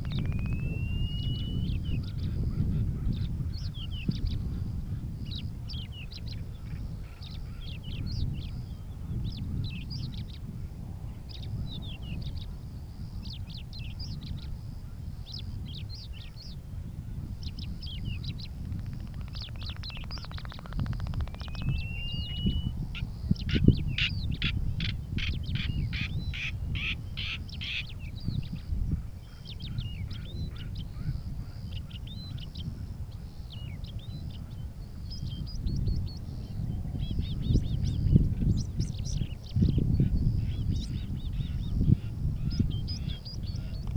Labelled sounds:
Melodious Lark (Mirafra cheniana)